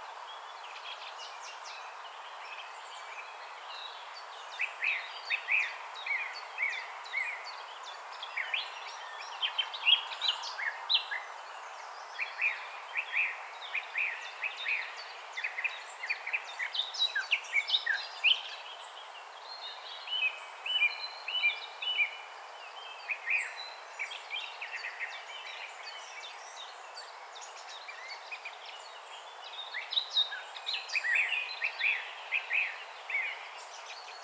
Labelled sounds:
Eurasian Blackcap (Sylvia atricapilla)
- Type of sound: song